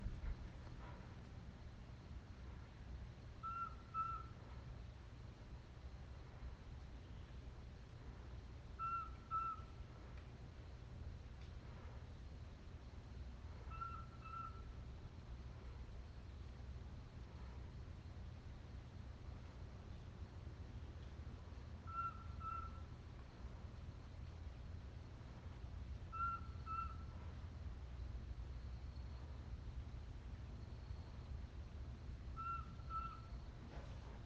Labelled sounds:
East Brazilian Pygmy Owl (Glaucidium minutissimum)
- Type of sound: song
- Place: Blumenau, Blumenau, Santa Catarina, Brazil
- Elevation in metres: 220
- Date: 2023-06-03 06:30